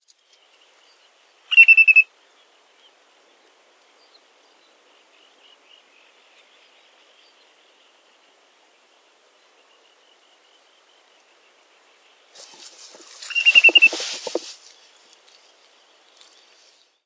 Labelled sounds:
Wandering Tattler (Tringa incana)
- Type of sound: call
- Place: St. Paul Island, Alaska, United States
- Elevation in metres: 2
- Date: 2012-07-21 14:15
- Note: Interval between two calls shortened